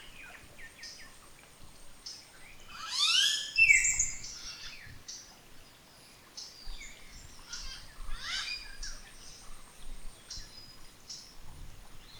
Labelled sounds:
Southern Hill Myna (Gracula indica)
- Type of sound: call